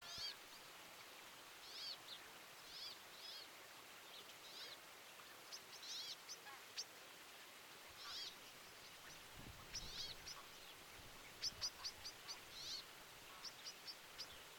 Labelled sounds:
Brambling (Fringilla montifringilla)
- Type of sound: call
- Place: Village (near Norwick), Shetland Islands, Scotland, United Kingdom
- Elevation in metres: 30
- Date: 2021-09-29 10:00
- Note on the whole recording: Recorded using Tascam DR-07X. c40 birds feeding in field